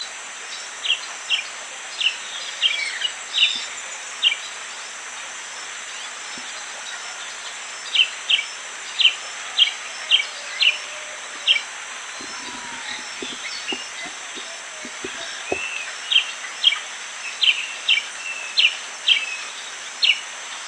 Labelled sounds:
White-lined Tanager (Tachyphonus rufus)
- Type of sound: song
- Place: Roura, Beauséjour, French Guiana
- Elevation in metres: 110
- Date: 2018-05-04 07:30